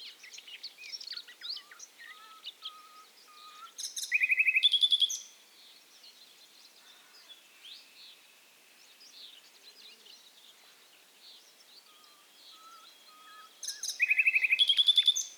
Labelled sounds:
Common Nightingale (Luscinia megarhynchos)
- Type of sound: song